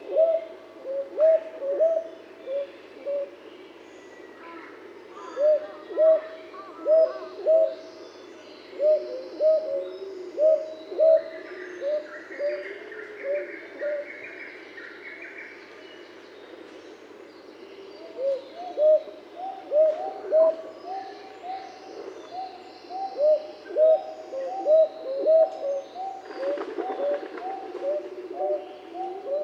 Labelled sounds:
Northern Boobook (Ninox japonica)
- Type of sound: song